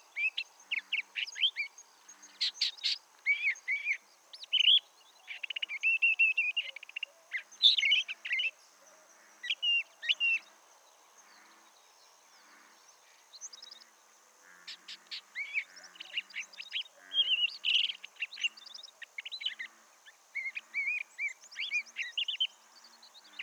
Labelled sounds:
Crissal Thrasher (Toxostoma crissale)